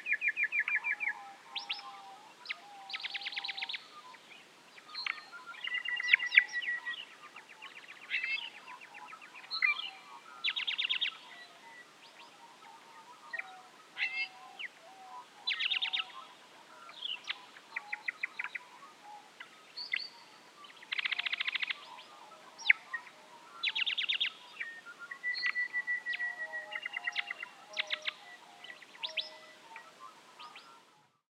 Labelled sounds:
White-fronted Honeyeater (Purnella albifrons)
- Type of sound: dawn song